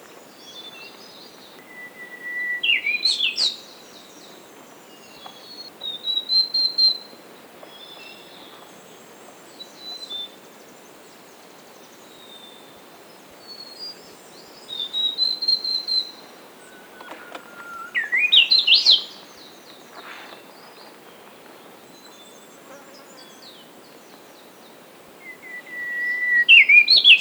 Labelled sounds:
Philippine Bush Warbler (Horornis seebohmi)
- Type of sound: call, song
- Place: Luzon; Mt. Polis, Philippines
- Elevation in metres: 1900
- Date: 1985-03-07 07:10
- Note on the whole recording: Duet in dense vegetation next to the road